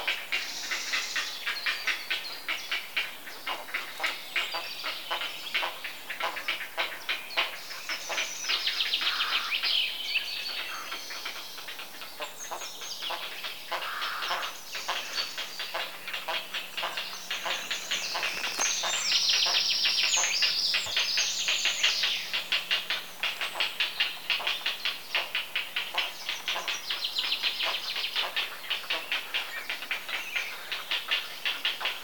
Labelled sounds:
Grey Heron (Ardea cinerea)